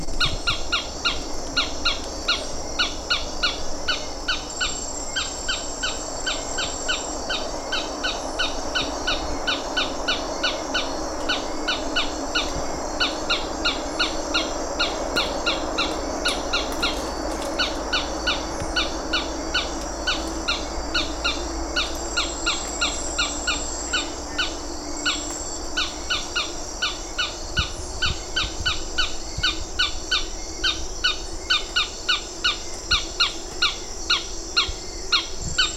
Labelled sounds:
Saffron-crested Tyrant-Manakin (Neopelma chrysocephalum)
- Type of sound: call
- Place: Reserva Biologica da Campina, north of Manaus, Brazil
- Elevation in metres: 80
- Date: 2017-01-20 07:00